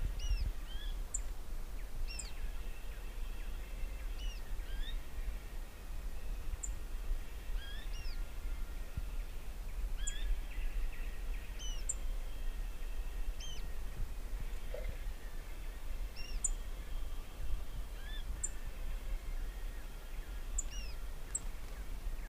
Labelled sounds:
White-chinned Thistletail (Asthenes fuliginosa)
- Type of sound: call